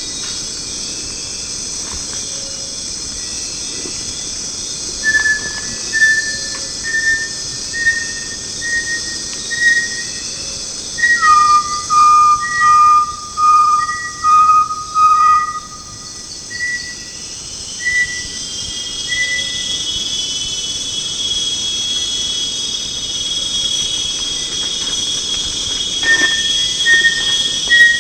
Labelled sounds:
Bartlett's Tinamou (Crypturellus bartletti)
- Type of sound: song